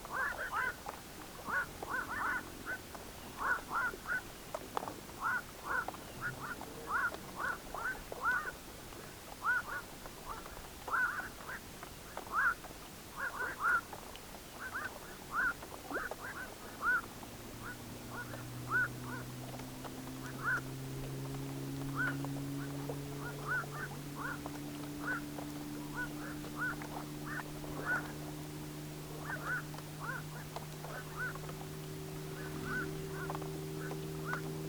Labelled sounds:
Black-crowned Night Heron (Nycticorax nycticorax)
- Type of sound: nocturnal flight call